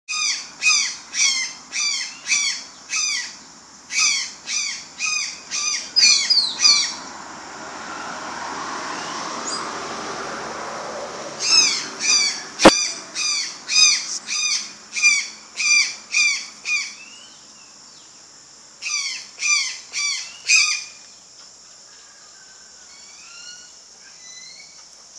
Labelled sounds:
Brown Jay (Psilorhinus morio)
- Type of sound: call
- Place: Finca Cashapa, Rio Amarillo, Sta. Rita de Copán, Honduras
- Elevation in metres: 700
- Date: 2014-12-03 10:00